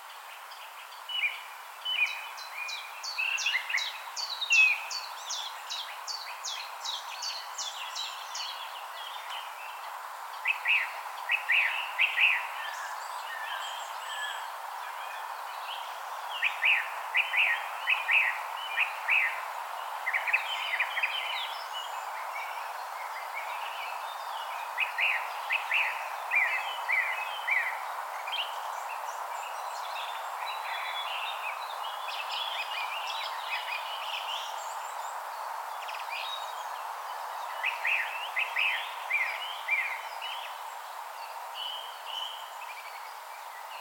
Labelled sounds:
Song Thrush (Turdus philomelos)
- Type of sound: song